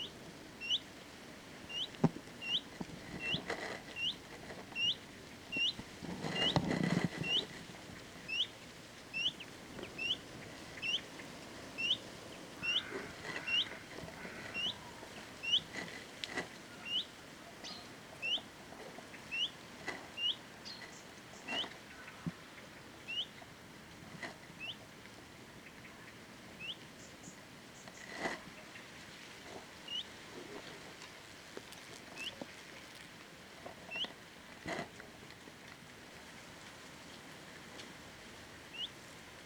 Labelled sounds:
Common Redstart (Phoenicurus phoenicurus)